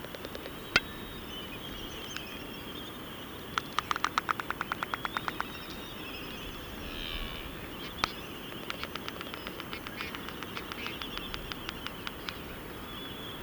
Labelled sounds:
Black-footed Albatross (Phoebastria nigripes)